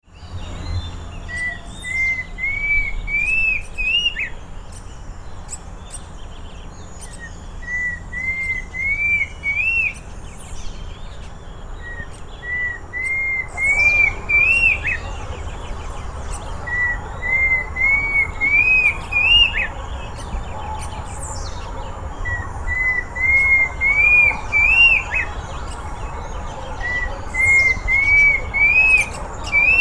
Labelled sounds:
Cinnamon Attila (Attila cinnamomeus)
- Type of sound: song
- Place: Botanical Gardens, Georgetown, Demerara-Mahaica, Guyana
- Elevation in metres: 0
- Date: 2022-06-04 07:27